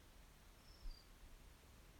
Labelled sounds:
Bohemian Waxwing (Bombycilla garrulus)
- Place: Quilcene, Jefferson County, Washington, United States
- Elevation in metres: 1800
- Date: 2024-02-13 14:00